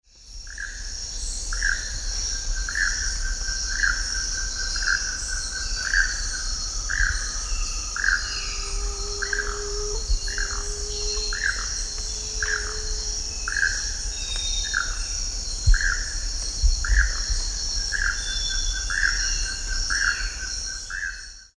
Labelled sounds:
Choco Toucan (Ramphastos brevis)
- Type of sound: song
- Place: Esmeraldas: Gualpi de Ónzole, Río Ónzole, Ecuador
- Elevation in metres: 60
- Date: 1999-08-18